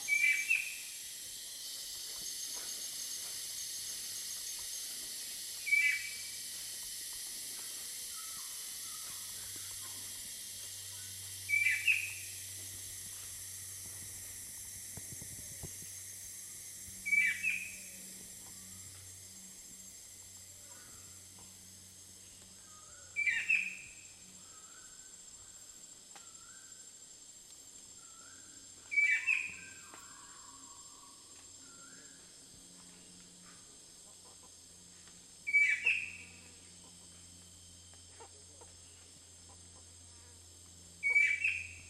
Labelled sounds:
Hook-billed Kingfisher (Melidora macrorrhina)
- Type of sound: song